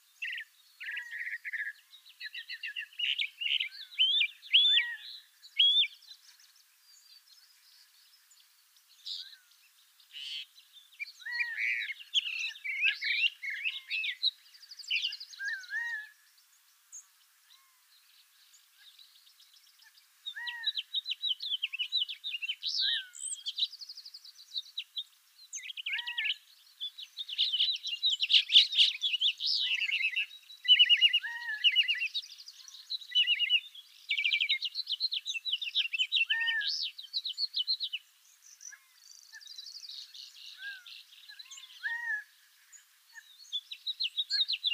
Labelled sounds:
Northern Mockingbird (Mimus polyglottos)
- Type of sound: song